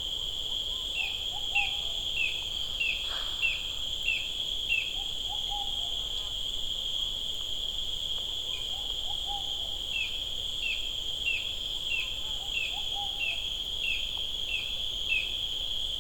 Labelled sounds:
Yellow-throated Antwren (Myrmotherula ambigua)